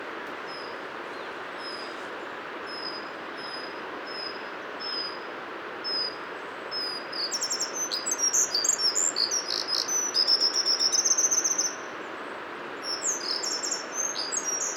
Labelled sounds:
Plumbeous Water Redstart (Phoenicurus fuliginosus)
- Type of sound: song
- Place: Dajia River, Taiwan
- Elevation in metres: 1700
- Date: 2020-01-21 10:00